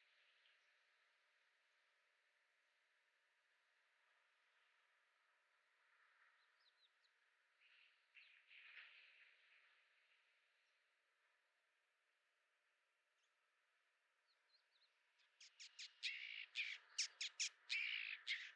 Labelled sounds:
Woodchat Shrike (Lanius senator)
- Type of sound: song